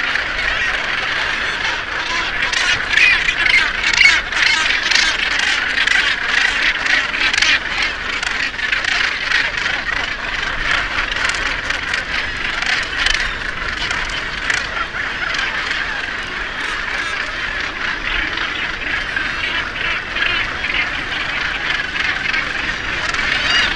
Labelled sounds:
Northern Gannet (Morus bassanus)